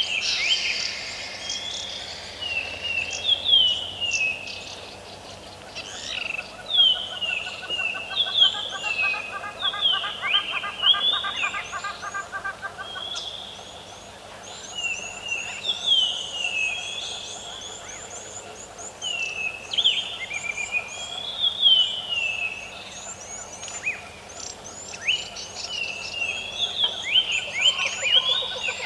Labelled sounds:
Bearded Scrub Robin (Cercotrichas quadrivirgata)
- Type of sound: song